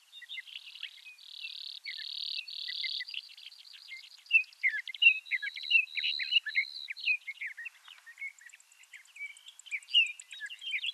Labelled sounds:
Sage Thrasher (Oreoscoptes montanus)
- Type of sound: song